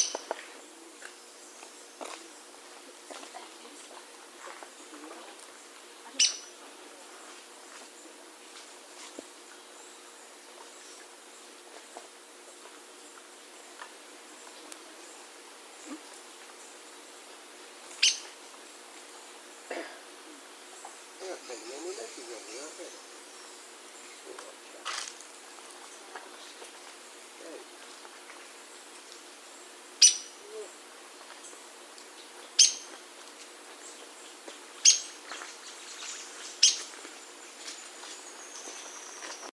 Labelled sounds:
Hairy Woodpecker (Leuconotopicus villosus)
- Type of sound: call